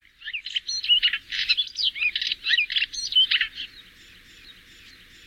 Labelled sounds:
Upcher's Warbler (Hippolais languida)
- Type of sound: song
- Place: Göksü delta, Turkey
- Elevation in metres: 0
- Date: 2007-05-22 07:00